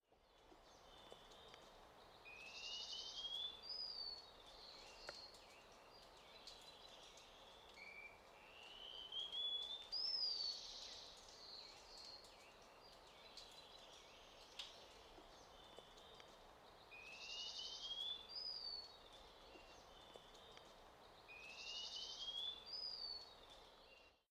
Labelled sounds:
Wallcreeper (Tichodroma muraria)
- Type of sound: song
- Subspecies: muraria
- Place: Vallunga, Selva, Trentino-South Tyrol, Italy
- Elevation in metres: 1800
- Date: 2022-06-22 06:00